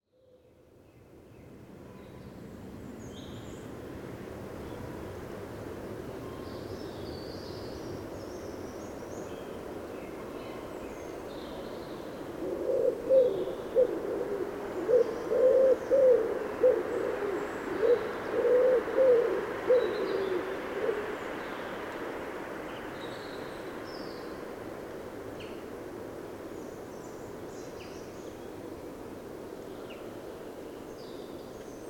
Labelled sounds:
Common Wood Pigeon (Columba palumbus)
- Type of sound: song
- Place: Tyresta National Park, Sweden
- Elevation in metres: 70
- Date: 2023-04-15 10:30